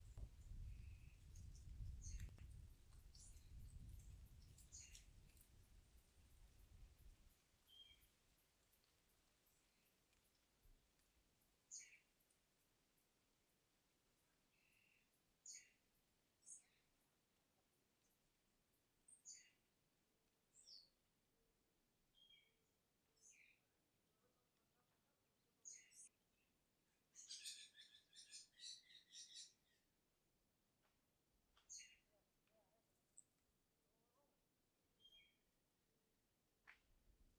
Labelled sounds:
Red-legged Thrush (Turdus plumbeus)
- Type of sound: call, flight call
- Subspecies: rubripes
- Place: Las Isleta, El Rosario, Puerto Esperanza, Viñales, Pinar del Río, Cuba
- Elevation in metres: 10
- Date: 2021-03-17 10:30